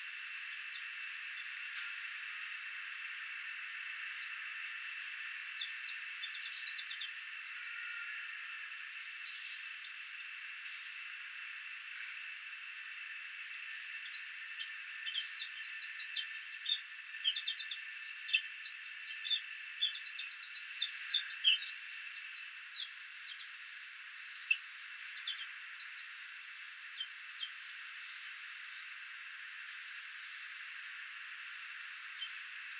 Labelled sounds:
Eurasian Blue Tit (Cyanistes caeruleus)
- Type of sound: song